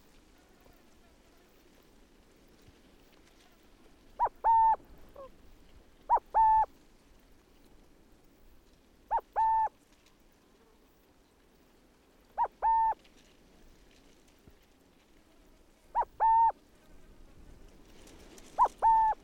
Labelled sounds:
Burrowing Owl (Athene cunicularia)
- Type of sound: song